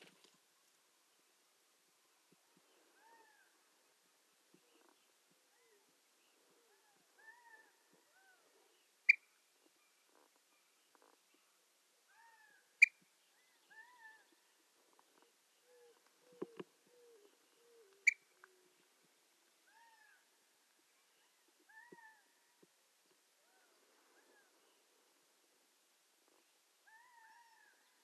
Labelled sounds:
Ash-throated Flycatcher (Myiarchus cinerascens)